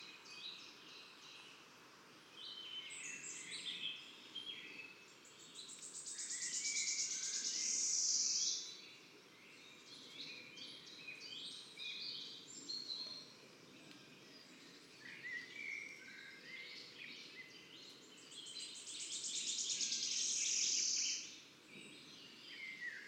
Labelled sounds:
Wood Warbler (Phylloscopus sibilatrix)
- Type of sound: song
- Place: Arrondissement de Cherbourg (near Saussemesnil), Manche, Normandy, France
- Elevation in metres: 130
- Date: 2022-05-17 20:00